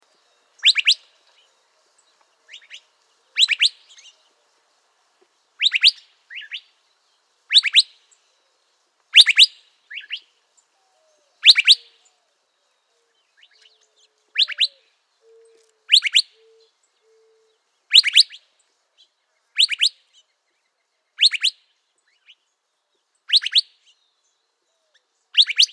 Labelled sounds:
Curve-billed Thrasher (Toxostoma curvirostre)
- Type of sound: alarm call
- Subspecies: celsum
- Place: Portal, Arizona, United States
- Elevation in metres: 1400
- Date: 2020-07-30 16:17
- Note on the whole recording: pair had been calling like this for about 15 minutes; the birds went quiet just as/before a Cooper's Hawk flew by, presumably from a perch that the thrashers had seen; once the hawk was gone, the thrashers stayed quiet; I then saw this happen one more time the next day; this is different from the curring alarm used when a snake is present, and which attracts other birds (no other birds came in response to this fuss)